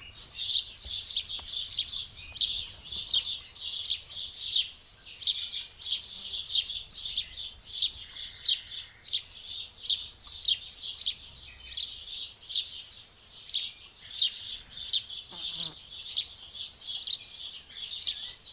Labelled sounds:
House Sparrow (Passer domesticus)